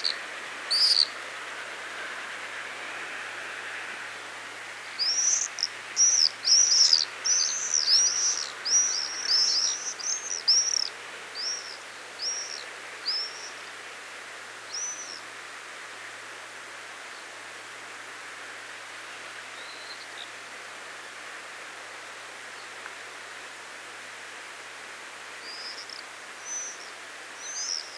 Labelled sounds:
Pallid Swift (Apus pallidus)
- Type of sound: flight call